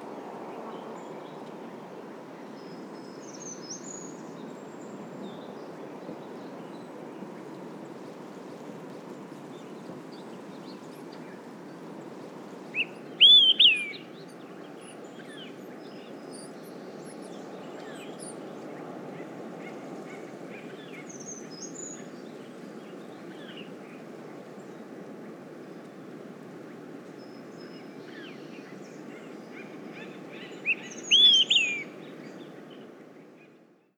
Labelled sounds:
Olive-sided Flycatcher (Contopus cooperi)
- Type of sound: song